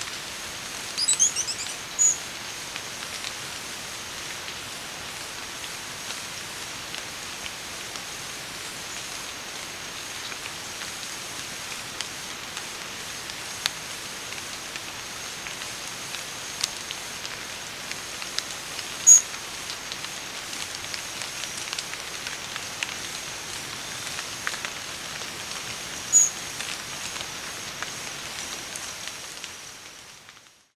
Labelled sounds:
Ecuadorian Piculet (Picumnus sclateri)
- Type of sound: call